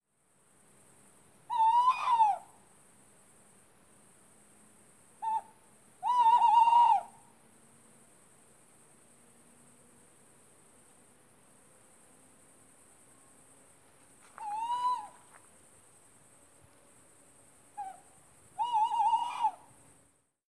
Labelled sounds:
Tawny Owl (Strix aluco)
- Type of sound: song
- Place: Bellecombe, Chatillon, Valle d'Aosta, Italy
- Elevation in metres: 700
- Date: 2020-07-23 23:56
- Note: Recorded with a smartphone microphone